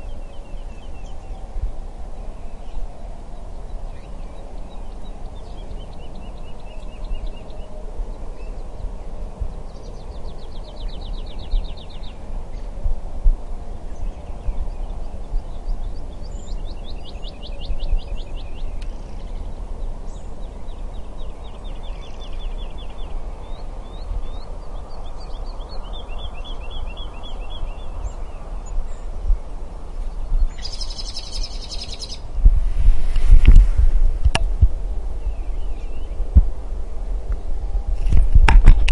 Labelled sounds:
Woodlark (Lullula arborea)
- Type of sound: song